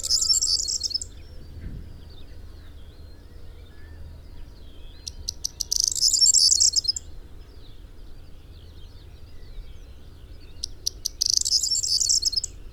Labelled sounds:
Corn Bunting (Emberiza calandra)
- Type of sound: song